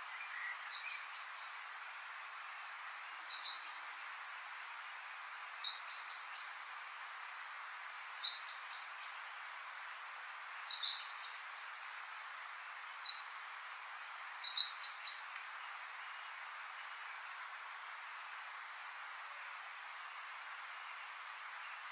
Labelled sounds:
Common Chaffinch (Fringilla coelebs)
- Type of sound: call